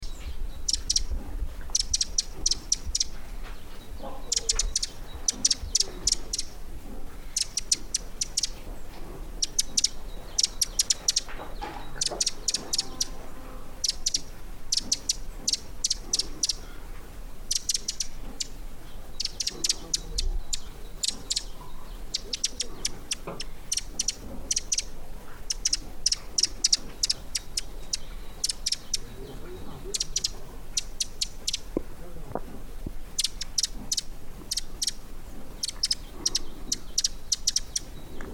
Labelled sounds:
Eurasian Wren (Troglodytes troglodytes)
- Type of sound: call
- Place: Bhowali Range, Nainital, Uttarakhand, India
- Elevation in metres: 2100
- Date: 2018-01-13 09:00